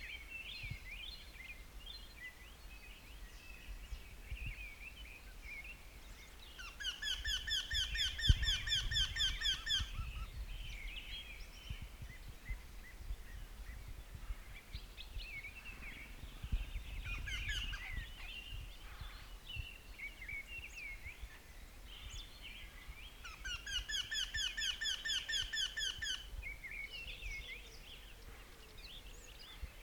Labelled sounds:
Eurasian Wryneck (Jynx torquilla)